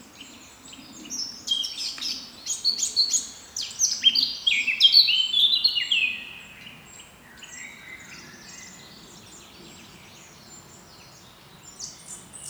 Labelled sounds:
Eurasian Blackcap (Sylvia atricapilla)
- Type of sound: song